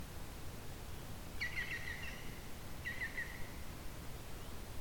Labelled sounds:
European Green Woodpecker (Picus viridis)
- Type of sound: flight call
- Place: Gmina Dębica (near Dębica), Powiat dębicki, Podkarpackie, Poland
- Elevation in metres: 320
- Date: 2022-08-21 06:00